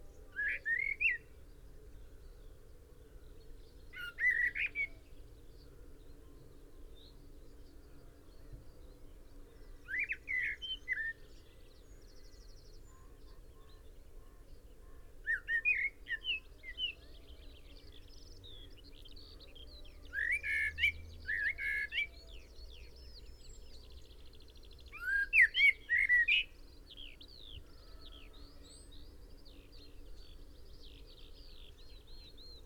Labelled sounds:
Common Blackbird (Turdus merula)
- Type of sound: song